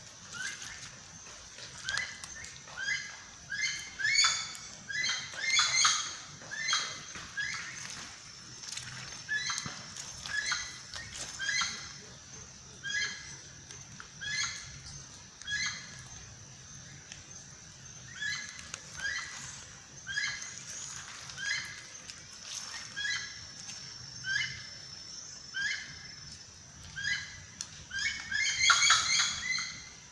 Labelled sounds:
Grey-headed Chachalaca (Ortalis cinereiceps)
- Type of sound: song